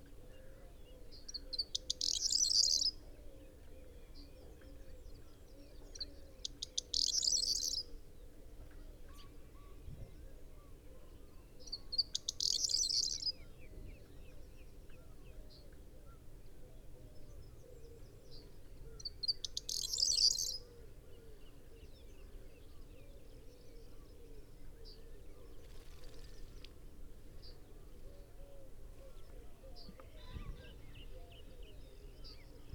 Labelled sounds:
Corn Bunting (Emberiza calandra)
- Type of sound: song